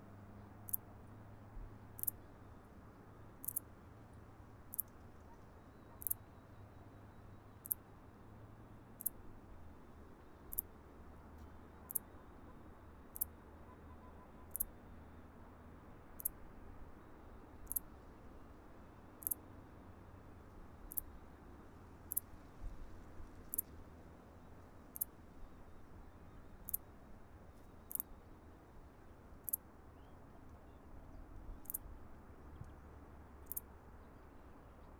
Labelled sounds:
Perez's Saddle Bush-cricke (Parasteropleurus perezii)
- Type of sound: calling song